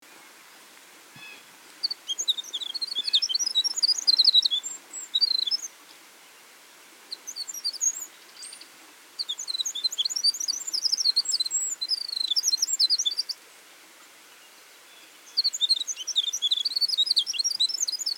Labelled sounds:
Winter Wren (Troglodytes hiemalis)
- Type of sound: song
- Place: Miesville Ravine Park Reserve, Goodhue County, Minnesota, United States
- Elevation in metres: 220
- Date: 2014-04-18 08:42